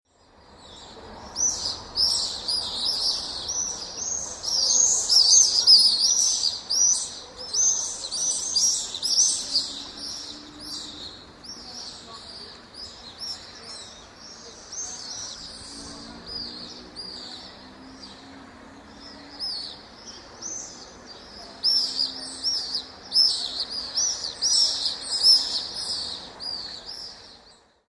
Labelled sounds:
Common Swift (Apus apus)
- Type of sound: flight call
- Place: São Vicente, Braga, Portugal
- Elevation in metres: 190
- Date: 2020-05-25 20:18